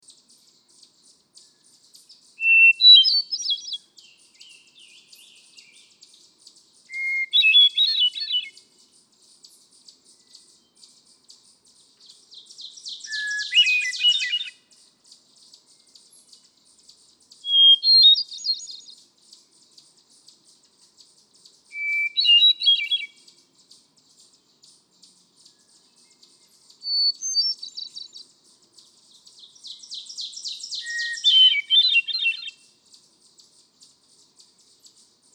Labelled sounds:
Hermit Thrush (Catharus guttatus)
- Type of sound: song
- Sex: male
- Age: adult
- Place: Cider Mill Pond Trailhead (near Brookline), Hillsborough County, New Hampshire, United States
- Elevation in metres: 70
- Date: 2020-05-24 08:00
- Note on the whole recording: Chipmunks in the background